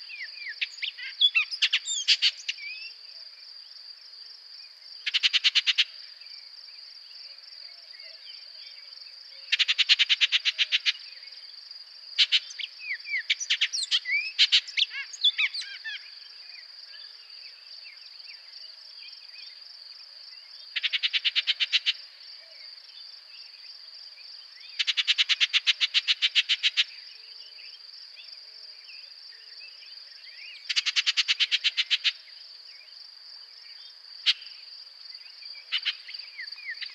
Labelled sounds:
Bullock's Oriole (Icterus bullockii)